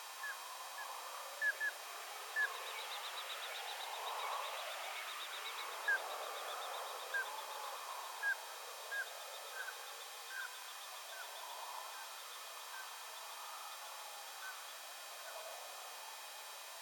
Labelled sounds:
Common Scoter (Melanitta nigra)
- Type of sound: nocturnal flight call, sss wingsound, steam train
- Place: Hov, Uppsala, Uppsala län, Sweden
- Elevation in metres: 30
- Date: 2022-04-28 02:06